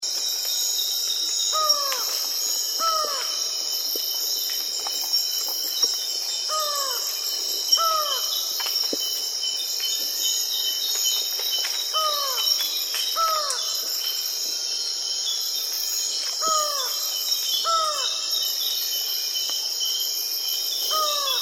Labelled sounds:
Lined Forest Falcon (Micrastur gilvicollis)
- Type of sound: song
- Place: PN Jau 2, State of Amazonas, Brazil
- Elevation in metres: 20
- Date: 2015-09-14 05:30
- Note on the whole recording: Natural predawn song from unseen bird in canopy of terra firme forest